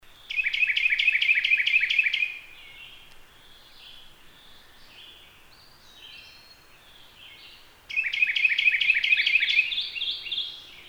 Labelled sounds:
Carolina Wren (Thryothorus ludovicianus)
- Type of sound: song
- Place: Havre de Grace, Harford County, Maryland, United States
- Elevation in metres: 100
- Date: 2022-06-04 08:30